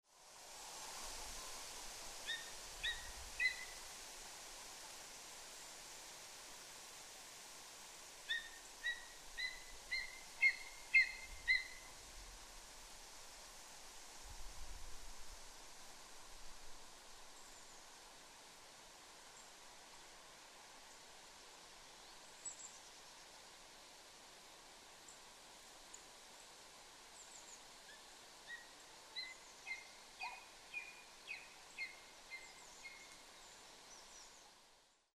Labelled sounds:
Greater Spotted Eagle (Clanga clanga)
- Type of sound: call
- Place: Akcja Siemianowka Bird Ringing Station (near Siemianowka), Podlaskie Voivodeship, Poland
- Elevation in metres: 150
- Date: 2020-09-26 05:00